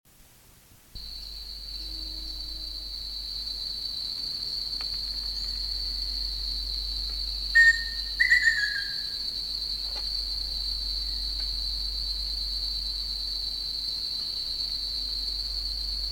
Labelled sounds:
Black-faced Antthrush (Formicarius analis)
- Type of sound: song
- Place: PNN Tamá, san Isidro Finca don Pablo Contreras, Colombia
- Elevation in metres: 1200
- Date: 1999-09-29